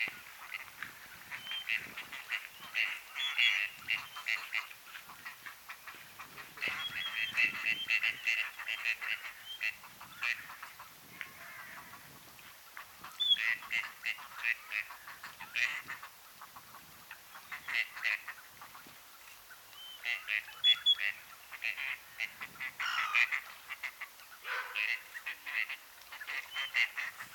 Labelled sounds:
Gadwall (Mareca strepera)
- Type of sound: song
- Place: Villeneuve-d'Ascq, Nord, Hauts-de-France, France
- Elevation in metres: 20
- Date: 2021-02-17 12:30